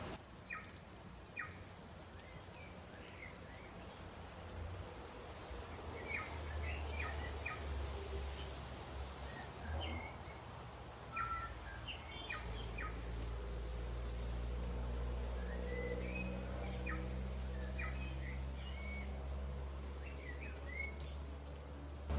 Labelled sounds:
New Zealand Bellbird (Anthornis melanura)
- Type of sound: song
- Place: Lake Pearson, Selwyn District, Canterbury, New Zealand
- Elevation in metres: 600
- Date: 2019-10-09 08:30
- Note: The audio was edited